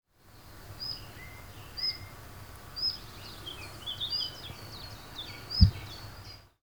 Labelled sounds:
Collared Flycatcher (Ficedula albicollis)
- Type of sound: call
- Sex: male
- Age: adult
- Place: Villavallelonga, Province of L'Aquila, Abruzzo, Italy
- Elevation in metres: 1100
- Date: 2022-06-25 12:00